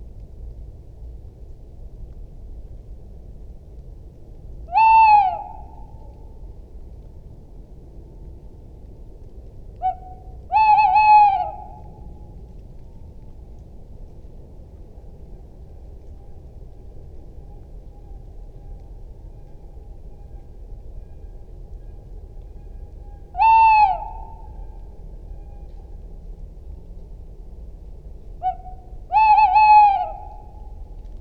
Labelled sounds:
Tawny Owl (Strix aluco)
- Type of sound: song